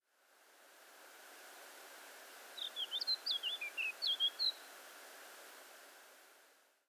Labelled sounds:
Eurasian Blackcap (Sylvia atricapilla)
- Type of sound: nocturnal flight call, song
- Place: Tychy Hetmańska (near Tychy), Tychy, śląskie, Poland
- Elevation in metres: 260
- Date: 2020-05-02 01:19